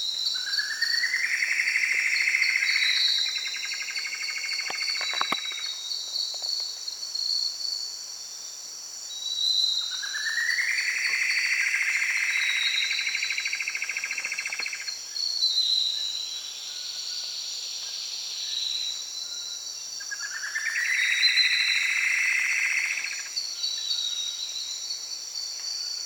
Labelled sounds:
Plumbeous Antbird (Myrmelastes hyperythrus)
- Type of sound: call